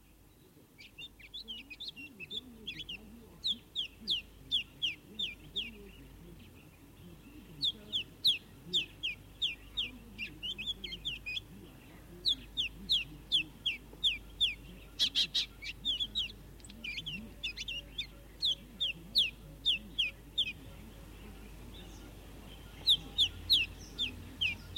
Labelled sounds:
Splendid Sunbird (Cinnyris coccinigastrus)
- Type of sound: song
- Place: Botanical Gardens, University of Ghana, Accra, Ghana
- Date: 1974-11-29